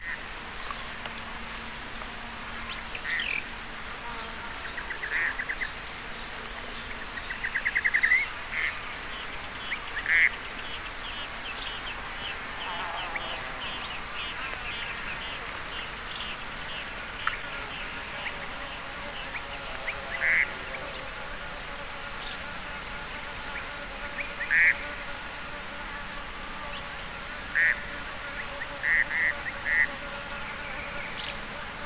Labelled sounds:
Least Nighthawk (Chordeiles pusillus)
- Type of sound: call, song
- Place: Lagoa Grande area, Pernambuco, Brazil
- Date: 2004-01-27 18:00
- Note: ID certainty 100%. (Archiv. tape 303 side A track 20 seq. A)